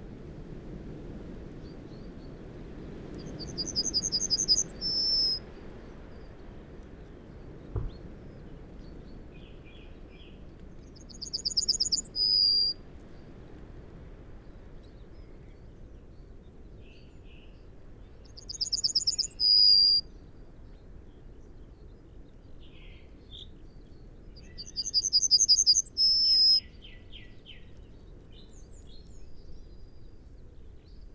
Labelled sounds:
Yellowhammer (Emberiza citrinella)
- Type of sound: song